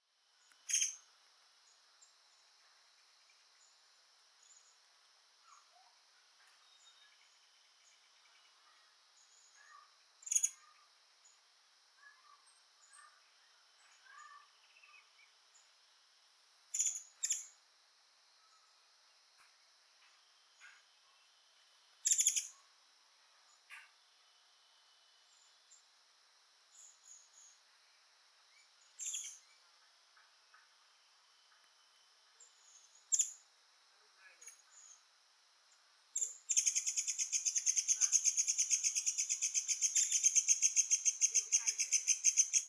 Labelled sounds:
Rufous Sibia (Heterophasia capistrata)
- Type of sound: call
- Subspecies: nigriceps
- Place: Chandragiri, Makawanpur, Bagmati Province, Nepal
- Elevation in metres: 2500
- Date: 2023-10-13 10:45
- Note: A few soft high-pitched calls of at least one bird feeding in bushes; probably same as XC836636. Louder chatter at the end of recording not fully captured (truncated due to excessive background noise)